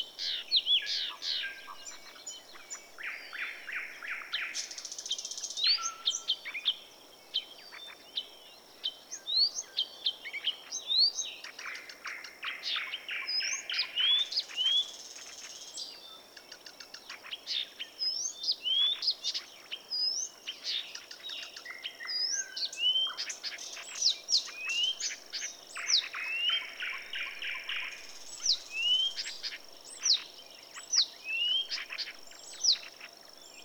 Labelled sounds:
Blyth's Reed Warbler (Acrocephalus dumetorum)